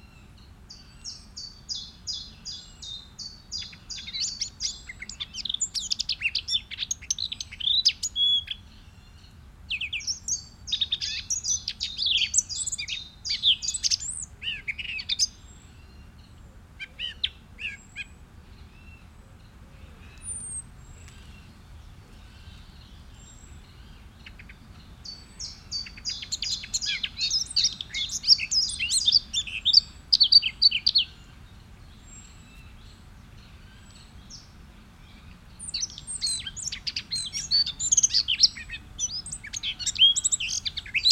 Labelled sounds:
Eurasian Blackcap (Sylvia atricapilla)
- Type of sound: song